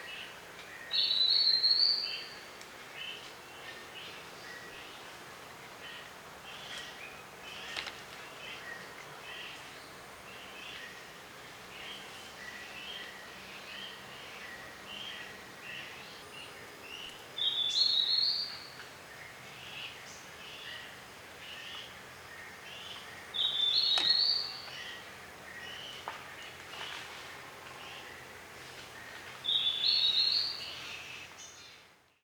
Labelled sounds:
Grey-headed Canary-flycatcher (Culicicapa ceylonensis)
- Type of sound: song